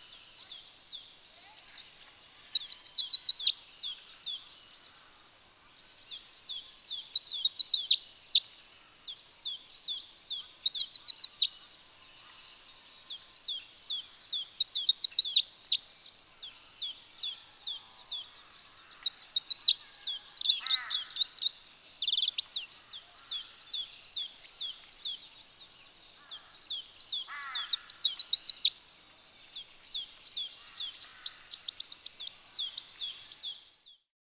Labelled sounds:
European Goldfinch (Carduelis carduelis)
- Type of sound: song
- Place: Yusmarg, Jammu and Kashmir, India
- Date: 2019-06-25 18:31